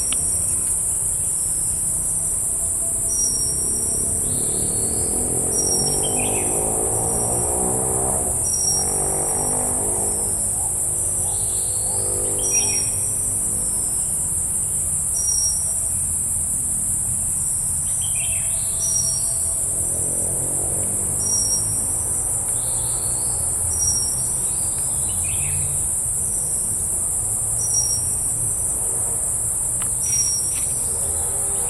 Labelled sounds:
Pygmy Cupwing (Pnoepyga pusilla)
- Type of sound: call
- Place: Cangar-Batu-East Java, Indonesia
- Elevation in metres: 1580
- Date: 2016-08-30 06:00